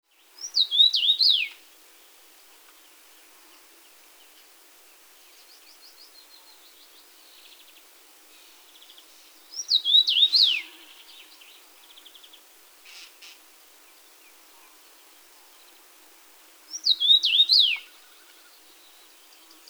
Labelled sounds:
Common Rosefinch (Carpodacus erythrinus)
- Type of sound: song
- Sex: male
- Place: Hornborgasjön, Västra Götalands län, Sweden
- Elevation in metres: 120
- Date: 1967-06-10 00:00